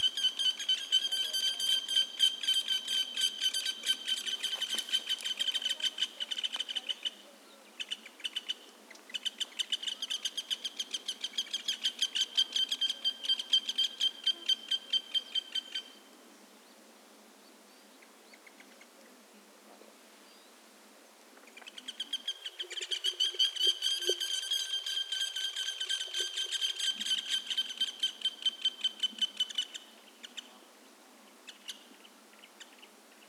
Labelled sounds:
Eastern Grey Woodpecker (Dendropicos spodocephalus)
- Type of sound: song
- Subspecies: rhodeogaster
- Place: Crescent Island, Lake Naivasha, Nakuru County, Kenya
- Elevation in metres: 1900
- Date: 2023-02-21 09:37